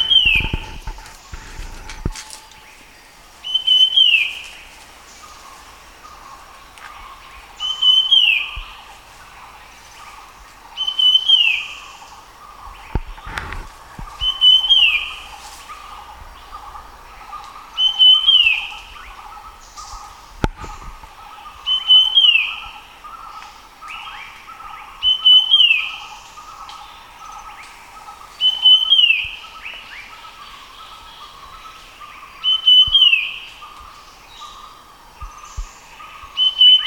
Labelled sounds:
Puff-throated Babbler (Pellorneum ruficeps)
- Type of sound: song